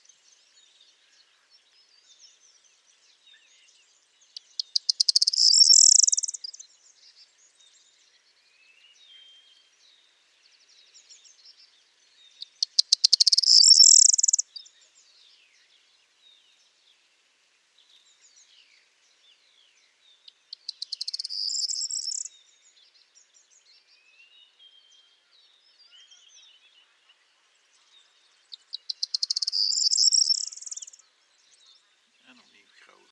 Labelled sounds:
Corn Bunting (Emberiza calandra)
- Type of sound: song